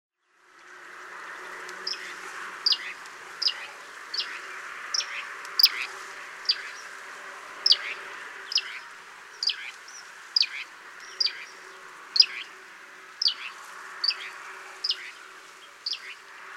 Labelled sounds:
Singing Cisticola (Cisticola cantans)
- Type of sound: song
- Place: Portuguese bridge, Debre Libanos, Ethiopia
- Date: 2015-12-01 7:30